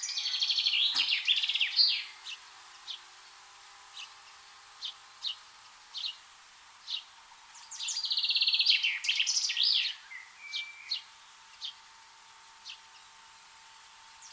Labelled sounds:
Common Chaffinch (Fringilla coelebs)
- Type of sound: song